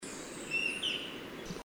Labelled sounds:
Guatemalan Tyrannulet (Zimmerius vilissimus)
- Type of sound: call
- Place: Campamento El Triunfo, Chiapas, Mexico
- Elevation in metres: 1900
- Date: 2015-03-25 06:06